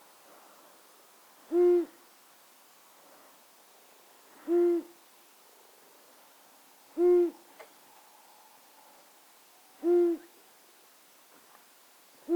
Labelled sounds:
Long-eared Owl (Asio otus)
- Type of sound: song